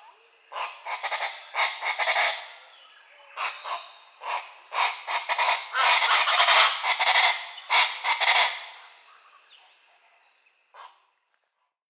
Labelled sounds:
Colombian Chachalaca (Ortalis columbiana)
- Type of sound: song